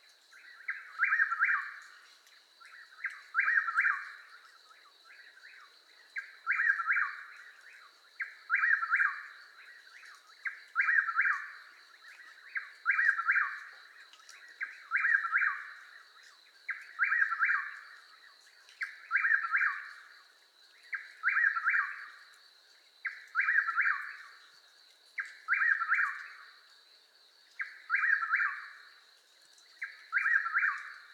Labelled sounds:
Chuck-will's-widow (Antrostomus carolinensis)
- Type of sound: song